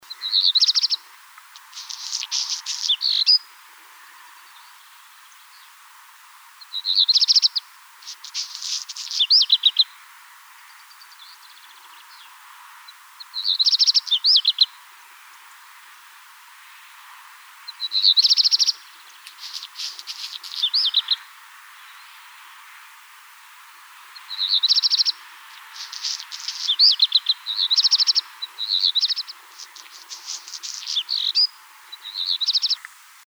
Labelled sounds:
Black Redstart (Phoenicurus ochruros)
- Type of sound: song
- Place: Meadow Nannhofen, Oberbayern, Bayern, Germany
- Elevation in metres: 550
- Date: 2018-04-11 08:00